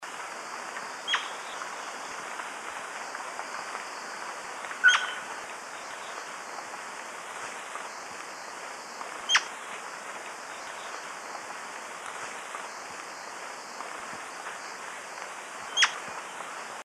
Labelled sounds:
Atlantic Royal Flycatcher (Onychorhynchus swainsoni)
- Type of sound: call
- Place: Rio Taquari, Parati, Rio de Janeiro, Brazil
- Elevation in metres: 1125
- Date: 1997-11-02 7:00
- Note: DCB 198-10